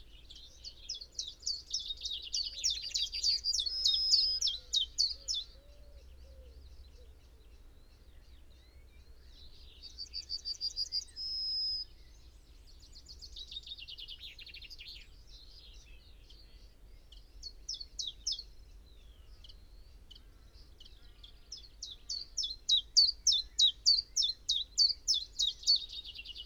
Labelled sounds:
Common Chiffchaff (Phylloscopus collybita)